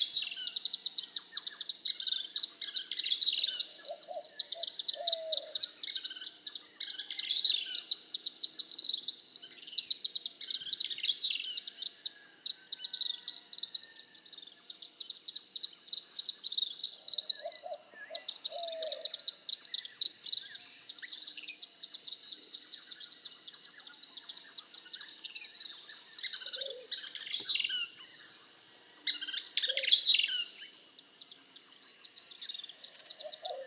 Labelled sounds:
Thick-billed Kingbird (Tyrannus crassirostris)
- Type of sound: dawn song